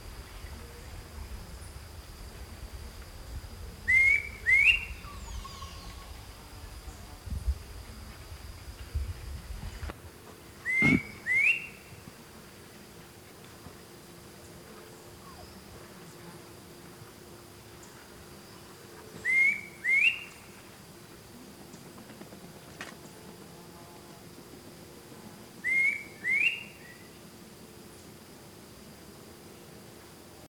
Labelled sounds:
Santa Marta Antpitta (Grallaria bangsi)
- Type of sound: song